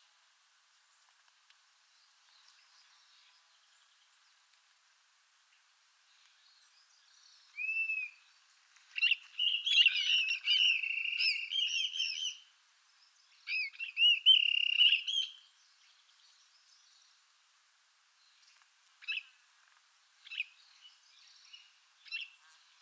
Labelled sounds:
Dusky-capped Flycatcher (Myiarchus tuberculifer)